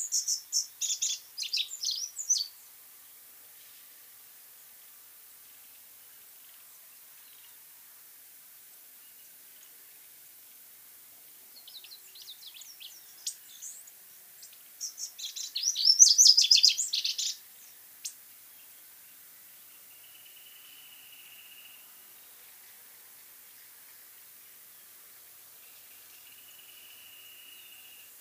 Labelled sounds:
Lazuli Bunting (Passerina amoena)